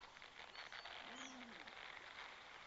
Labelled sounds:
Tree Pipit (Anthus trivialis)
- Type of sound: flight call
- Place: Bolshaja Kokshaga, Russian Federation
- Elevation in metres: 80
- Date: 2013-04-30 08:30